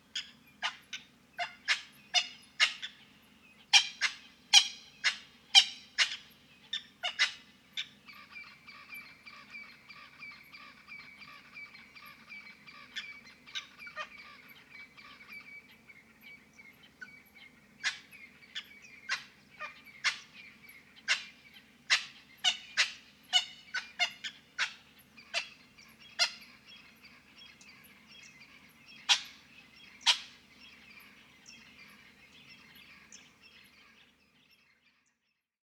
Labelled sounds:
Natal Spurfowl (Pternistis natalensis)
- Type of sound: call